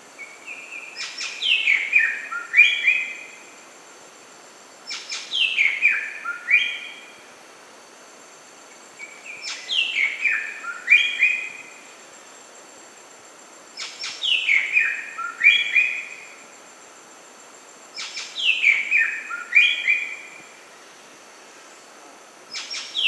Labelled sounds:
Balicassiao (Dicrurus balicassius)
- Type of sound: song